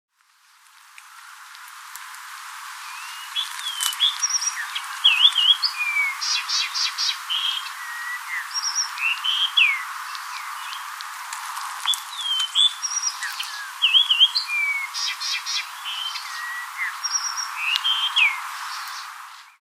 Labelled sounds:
Mountain Yellow Warbler (Iduna similis)
- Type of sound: song
- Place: Lake Narusha/Timboroa Dam, Kenya
- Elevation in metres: 2700
- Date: 2017-03-30 15:30